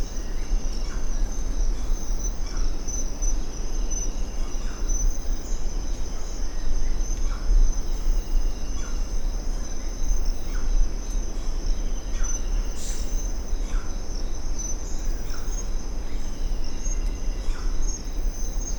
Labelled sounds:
Stresemann's Bristlefront (Merulaxis stresemanni)
- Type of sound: call